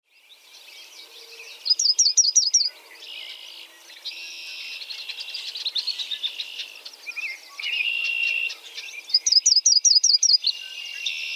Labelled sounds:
Myrtle Warbler (Setophaga coronata)
- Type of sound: song
- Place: Marais Léon-Provancher, Portneuf, Québec, Canada
- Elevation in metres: 10
- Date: 2017-05-20 06:26
- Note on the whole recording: Habitat: marsh, shrubland